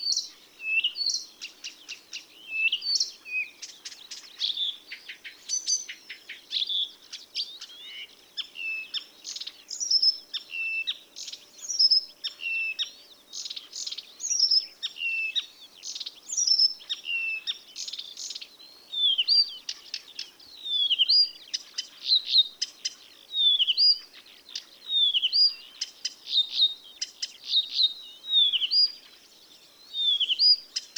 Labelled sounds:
Blyth's Reed Warbler (Acrocephalus dumetorum)